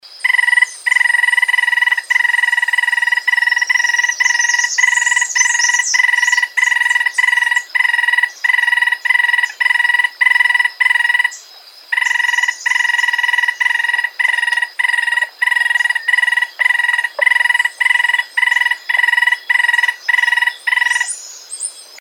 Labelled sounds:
Tatama Tapaculo (Scytalopus alvarezlopezi)
- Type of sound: song
- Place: RNA Las Tangaras, Choco, Colombia
- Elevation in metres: 1700
- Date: 2013-03-24